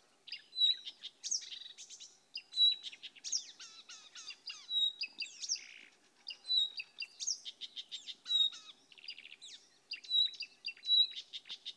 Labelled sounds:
Blyth's Reed Warbler (Acrocephalus dumetorum)
- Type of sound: song